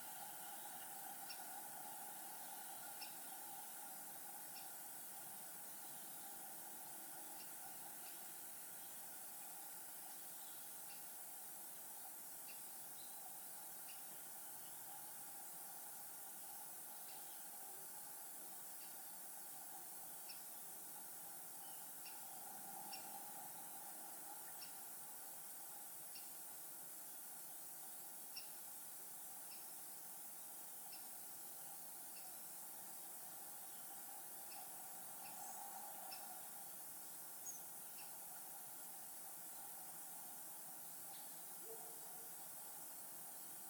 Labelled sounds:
Great Spotted Woodpecker (Dendrocopos major)
- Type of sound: alarm call